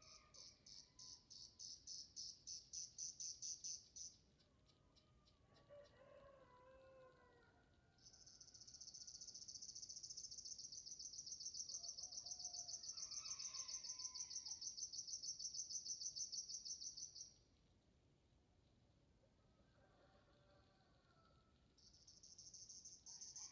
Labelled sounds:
Cyprus Wheatear (Oenanthe cypriaca)
- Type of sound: song